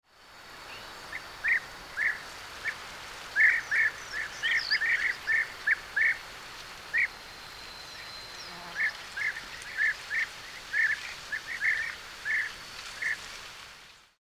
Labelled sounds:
European Bee-eater (Merops apiaster)
- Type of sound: flight call
- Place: Mutinondo Wilderness area, Northern Province, Zambia
- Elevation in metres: 1500
- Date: 2020-10-24